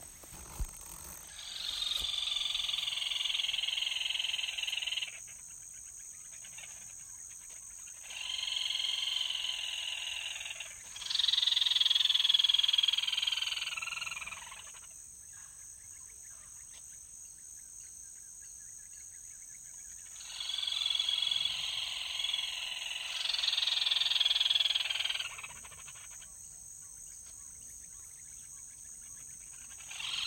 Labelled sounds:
Rufous-sided Crake (Laterallus melanophaius)
- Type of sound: call, song
- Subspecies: oenops
- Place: Piamonte, Cauca, Colombia
- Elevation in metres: 273
- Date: 2018-07-07 09:30